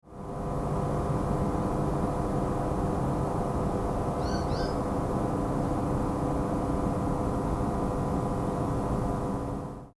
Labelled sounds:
Fieldfare (Turdus pilaris)
- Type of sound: nocturnal flight call
- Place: Loo, Jõelähtme Parish, Harju maakond, Estonia
- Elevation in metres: 40
- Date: 2019-11-18 06:03